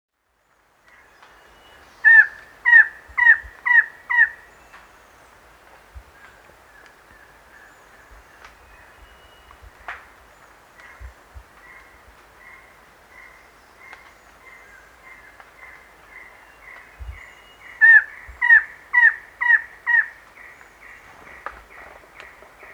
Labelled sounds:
Uniform Antshrike (Thamnophilus unicolor)
- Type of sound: song
- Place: ACP Abra Patricia-Alto Nieva, San Martín, Peru
- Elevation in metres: 2500